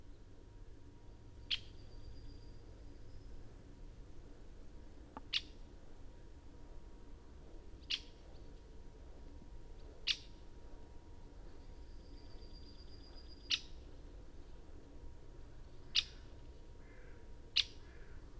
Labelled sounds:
Great Spotted Woodpecker (Dendrocopos major)
- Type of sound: call
- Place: Ryedale District (near Helperthorpe), North Yorkshire, England, United Kingdom
- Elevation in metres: 80
- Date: 2017-08-10 07:11